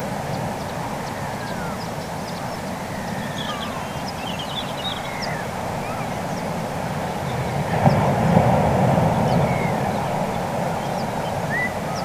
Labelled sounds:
Western Yellow Wagtail (Motacilla flava)
- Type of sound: flight call
- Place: Ireland (near Ballyvoge), Cork, County Cork, Ireland
- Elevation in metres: 50
- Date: 2021-08-29 07:30